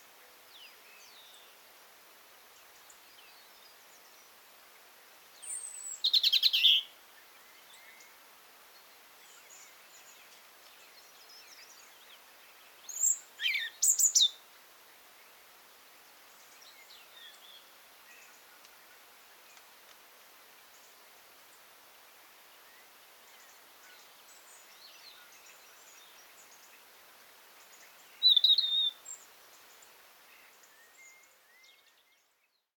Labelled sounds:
European Robin (Erithacus rubecula)